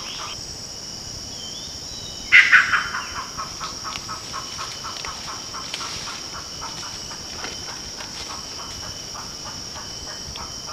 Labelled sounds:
Malayan Peacock-Pheasant (Polyplectron malacense)
- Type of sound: call